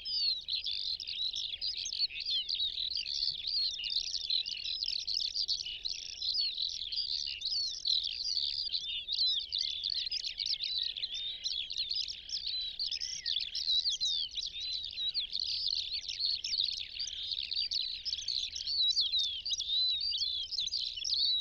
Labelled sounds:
Eurasian Skylark (Alauda arvensis)
- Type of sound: song